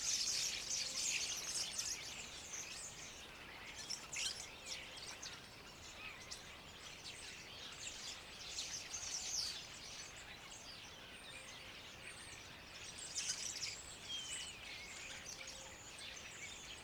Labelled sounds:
Common Starling (Sturnus vulgaris)
- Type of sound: call